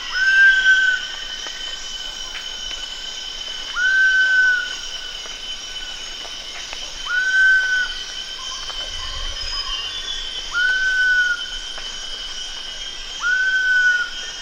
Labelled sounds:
Giant Pitta (Hydrornis caeruleus)
- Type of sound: song